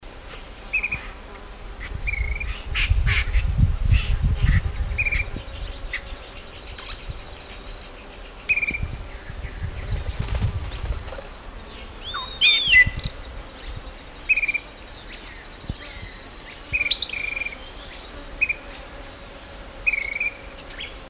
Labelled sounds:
Tumbes Tyrant (Tumbezia salvini)
- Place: Lambayeque: El Tocto, Peru
- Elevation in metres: 250
- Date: 2008-09-26 09:30
- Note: song/call